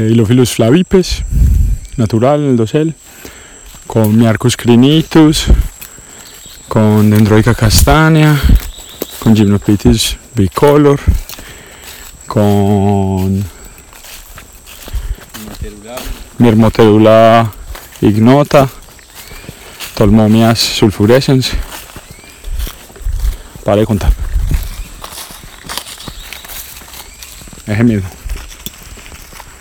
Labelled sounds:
Scrub Greenlet (Hylophilus flavipes)
- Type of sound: song